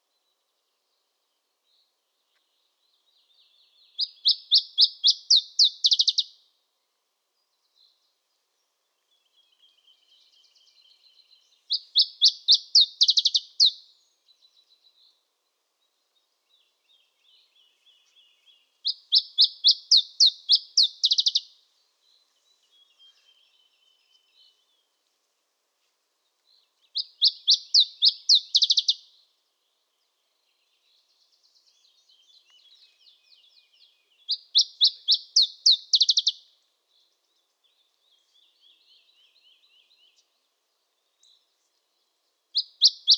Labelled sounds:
Iberian Chiffchaff (Phylloscopus ibericus)
- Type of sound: song